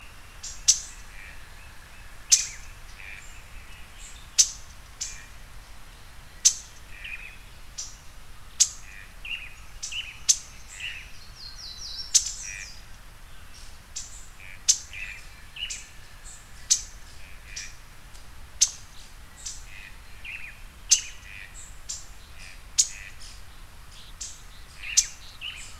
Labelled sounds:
Black-goggled Tanager (Trichothraupis melanops)
- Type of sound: call
- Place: Intervales National Park, Sao Paulo, Brazil
- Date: 2004-08-05 09:00
- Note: ID certainty 100%. (Archiv. tape 330 side B track 36 seq. C)